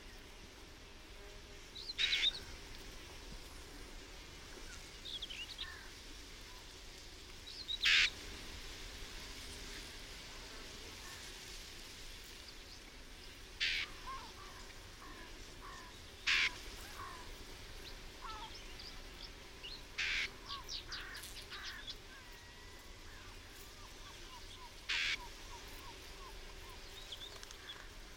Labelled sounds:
Common Whitethroat (Curruca communis)
- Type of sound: alarm call